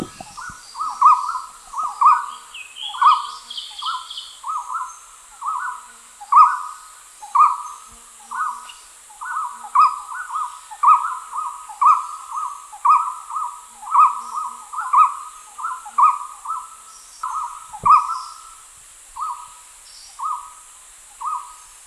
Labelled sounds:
Golden-throated Barbet (Psilopogon franklinii)
- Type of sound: call, duet, song
- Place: Chong Yen, Mae Wong, Thailand
- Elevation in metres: 1000
- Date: 2021-03-05 08:00